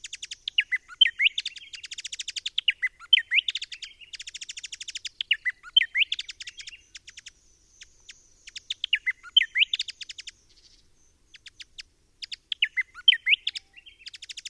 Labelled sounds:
Archbold's Newtonia (Newtonia archboldi)
- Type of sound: song